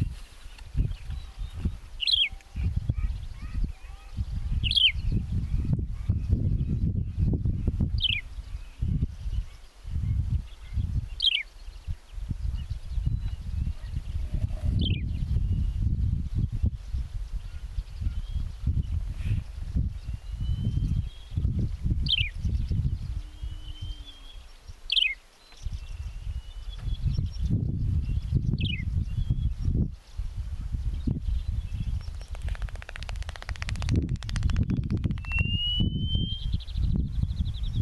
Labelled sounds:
Eastern Clapper Lark (Mirafra fasciolata)
- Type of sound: call